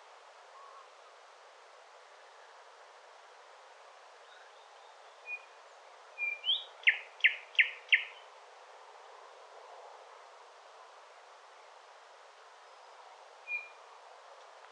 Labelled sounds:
Thrush Nightingale (Luscinia luscinia)
- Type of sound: song